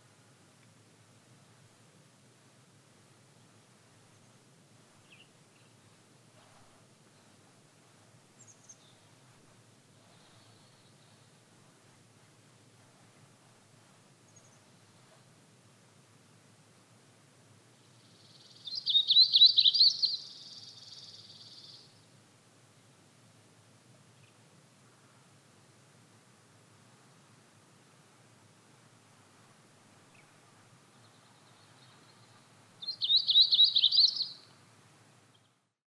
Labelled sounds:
Audubon's Warbler (Setophaga auduboni)
- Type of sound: song